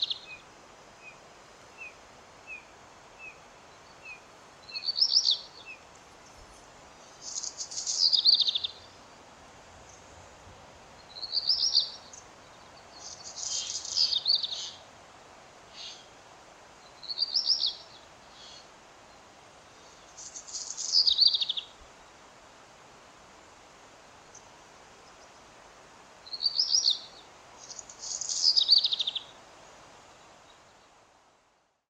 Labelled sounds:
Black Redstart (Phoenicurus ochruros)
- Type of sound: song